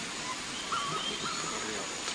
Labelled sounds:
Purple-throated Fruitcrow (Querula purpurata)
- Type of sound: song
- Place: Corregimiento de Cristóbal (near Gamboa), Colón District, Colón Province, Panama
- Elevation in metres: 50
- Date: 1987-04-15 09:30
- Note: Song of a distant fruitcrow feeding on berries